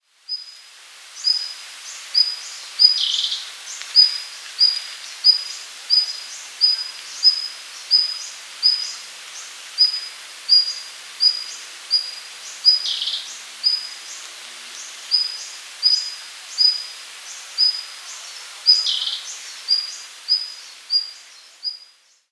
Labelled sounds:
Little Pied Flycatcher (Ficedula westermanni)
- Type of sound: call, song
- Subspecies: australorientis
- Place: Chiang Rai HRDI, Huai Chomphu, Mueang Chiang Rai District, Chiang Rai, Thailand
- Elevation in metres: 1400
- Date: 2023-12-23 16:53